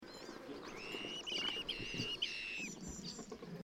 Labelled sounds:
White-throated Bee-eater (Merops albicollis)
- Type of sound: call
- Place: Marabah, Ragal Almaa, Aseer Province, Saudi Arabia
- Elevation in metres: 340
- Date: 2022-08-19 07:00